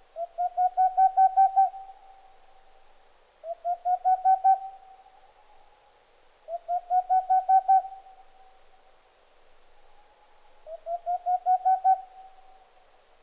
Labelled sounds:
Boreal Owl (Aegolius funereus)
- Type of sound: song